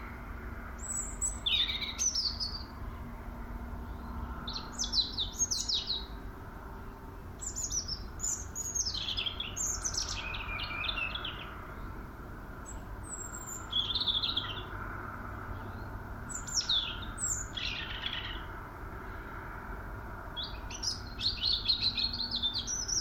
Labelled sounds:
European Robin (Erithacus rubecula)